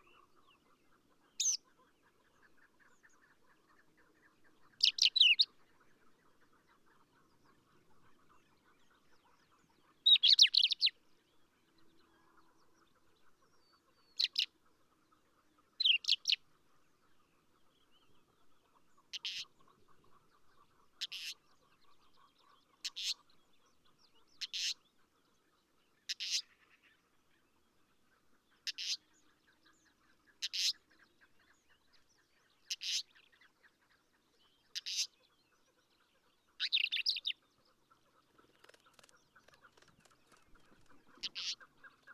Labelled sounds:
Pied Wheatear (Oenanthe pleschanka)